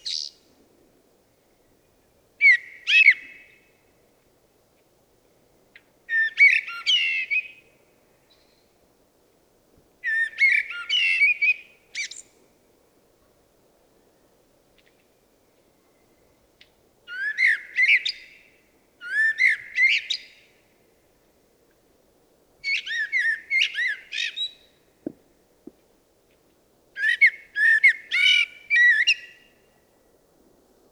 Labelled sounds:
Mistle Thrush (Turdus viscivorus)
- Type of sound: song